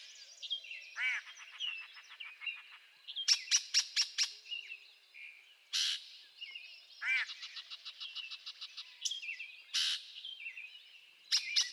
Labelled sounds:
Yellow-breasted Chat (Icteria virens)
- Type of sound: dawn song